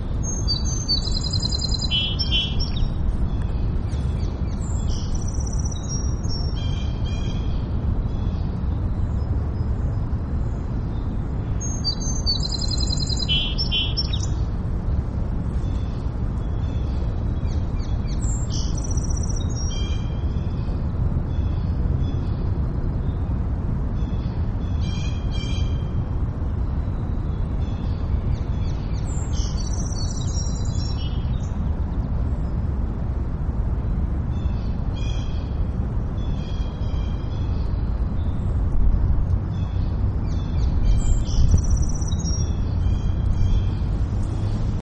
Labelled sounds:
Song Sparrow (Melospiza melodia)
- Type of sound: song